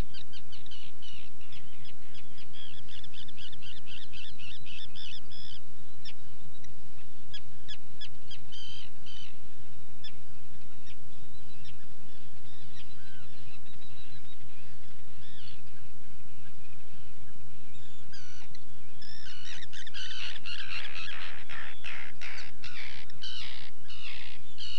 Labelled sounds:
Common Tern (Sterna hirundo)
- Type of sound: flight call